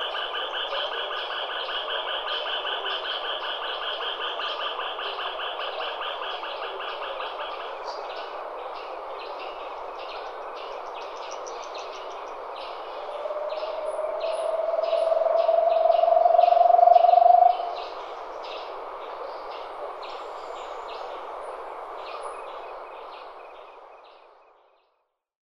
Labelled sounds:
Great Antpitta (Grallaria excelsa)
- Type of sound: song